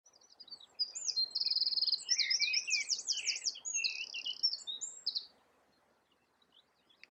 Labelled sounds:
Eurasian Wren (Troglodytes troglodytes)
- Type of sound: song
- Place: Innerferrera, Hinterrhein, Graubünden, Switzerland
- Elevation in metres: 2000
- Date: 2017-06-20 20:00